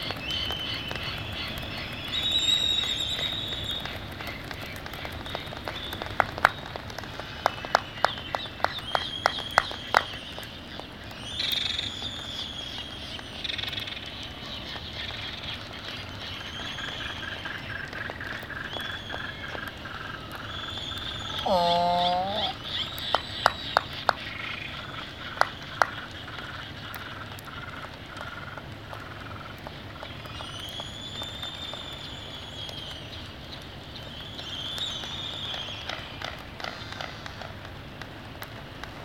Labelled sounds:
Laysan Albatross (Phoebastria immutabilis)